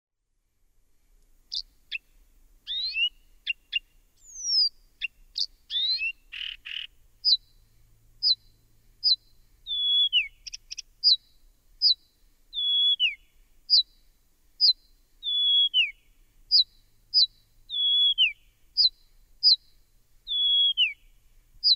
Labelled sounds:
Blyth's Reed Warbler (Acrocephalus dumetorum)
- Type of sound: song
- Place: Sēja, Latvia
- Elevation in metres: 30
- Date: 2008-06-14 02:30
- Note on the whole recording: The same bird that sings on XC113343 and XC113344, within seconds from the end of ..44